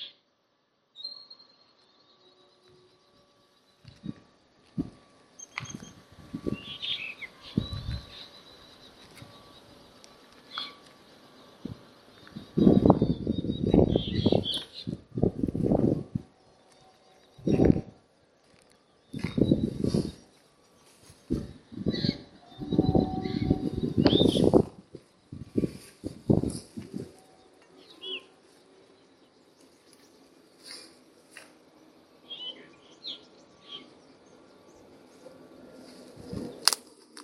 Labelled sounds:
Brahminy Starling (Sturnia pagodarum)
- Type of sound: call
- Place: Bhusawal, Jalgaon, Maharashtra, India
- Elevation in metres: 220
- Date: 2016-09-10